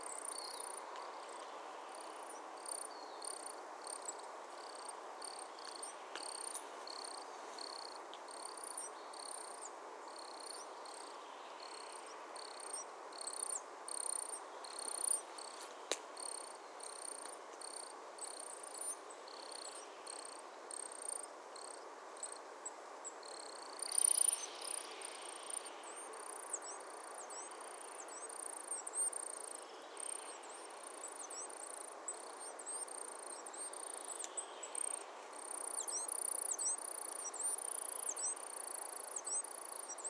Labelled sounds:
Coal Tit (Periparus ater)